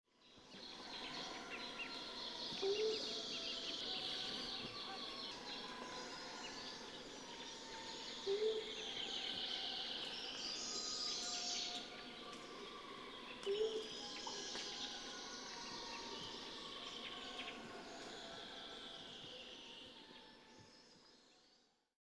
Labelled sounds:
Scaly Ground Roller (Geobiastes squamiger)
- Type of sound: song
- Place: Toamasina Province; Andasibe-Mantadia National Park, Mantadia, Madagascar
- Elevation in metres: 950
- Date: 2015-10-27 08:26
- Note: Indri call in background